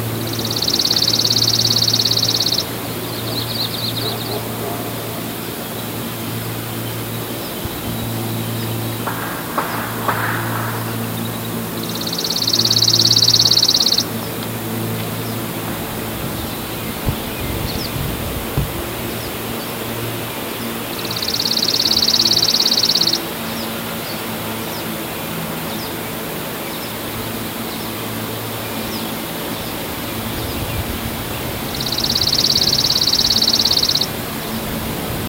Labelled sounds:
Chipping Sparrow (Spizella passerina)
- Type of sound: call